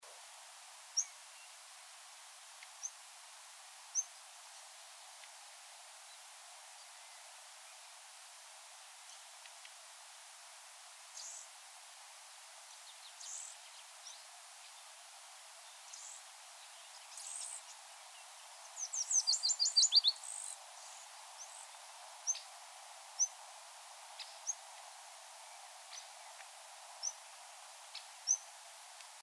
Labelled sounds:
Bluethroat (Luscinia svecica)
- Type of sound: call
- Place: Kampina, Boxtel, Netherlands
- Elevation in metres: 15
- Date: 2009-06-12 20:00
- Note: Adult calling and begging calls from juveniles